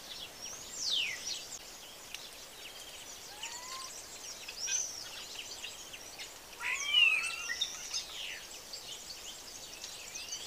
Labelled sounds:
Spotless Starling (Sturnus unicolor)
- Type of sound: call